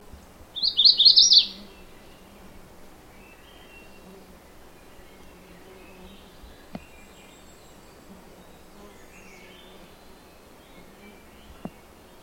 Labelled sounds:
Magnolia Warbler (Setophaga magnolia)
- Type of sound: song
- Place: Jefferson Notch, Coos Co., New Hampshire, United States
- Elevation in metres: 900
- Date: 2017-06-17 19:26